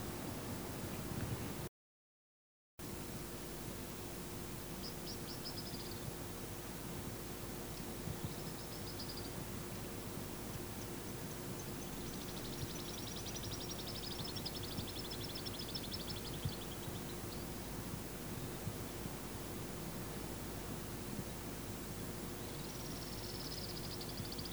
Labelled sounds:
Stripe-crowned Spinetail (Cranioleuca pyrrhophia)
- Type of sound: call